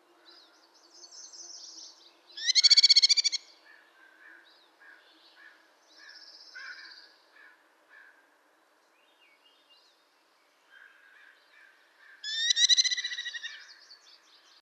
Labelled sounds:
Merlin (Falco columbarius)
- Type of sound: call